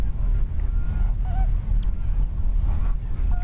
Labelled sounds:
Common Sandpiper (Actitis hypoleucos)
- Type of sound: call
- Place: Mas d'Agon, Camargue, France
- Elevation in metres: 0
- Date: 2023-07-20 09:00